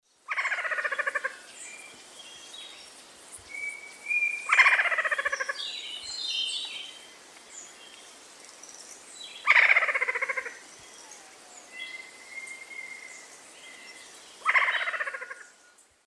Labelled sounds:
Golden-headed Quetzal (Pharomachrus auriceps)
- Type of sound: call, laughing' calls
- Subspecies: auriceps
- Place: Napo: 'Cabañas San Isidro', 1-2 km SW Cosanga, Ecuador
- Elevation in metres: 1950